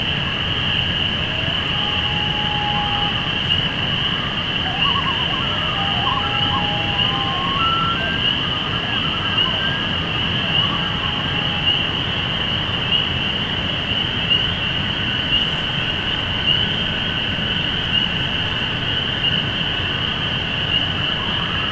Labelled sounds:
Common Loon (Gavia immer)
- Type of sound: call
- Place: Echo Lake/Route 41 boat launch, Mount Vernon, Kennebec County, Maine, United States
- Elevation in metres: 100
- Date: 2019-05-05 20:47
- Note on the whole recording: Distant yodeling loons and sounds of spring peepers. The loons were hundreds of meters to the south. Recorded after sunset. Equipment: Sony PCM-M10 and a Sennheiser ME67. Edits: trimmed and normalized to -3 dB